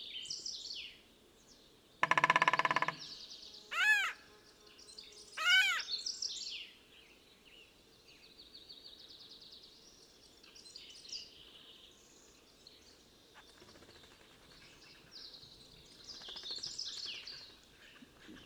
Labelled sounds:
Acorn Woodpecker (Melanerpes formicivorus)